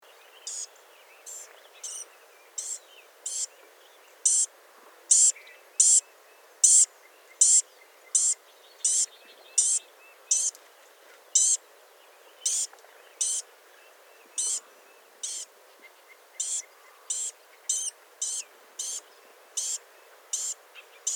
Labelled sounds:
Blue-grey Gnatcatcher (Polioptila caerulea)
- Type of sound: begging call
- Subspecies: caerulea
- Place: near Rocksprings, Edwards Co., Texas, United States
- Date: 2009-05-29 17:30